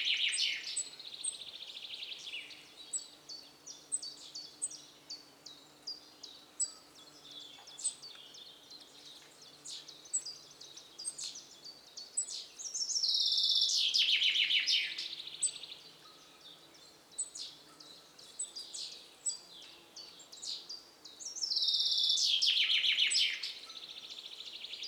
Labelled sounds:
Common Chaffinch (Fringilla coelebs)
- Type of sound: song